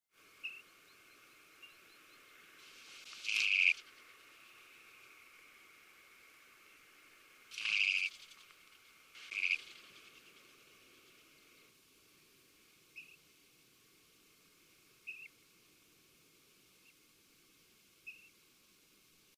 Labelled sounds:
Eurasian Dotterel (Charadrius morinellus)
- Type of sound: Call
- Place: Njulla, Abisko, Lappland, Sweden
- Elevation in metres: 800
- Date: 2008-06-21